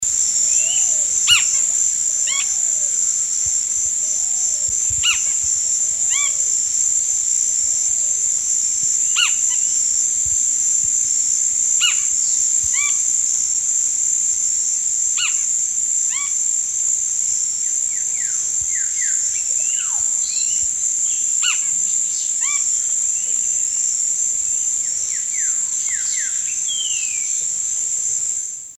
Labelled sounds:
Plain-crowned Spinetail (Synallaxis gujanensis)
- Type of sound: song
- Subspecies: huallagae
- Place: Orellana: river island at Añangu, Ecuador
- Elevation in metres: 220
- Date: 1994-12-30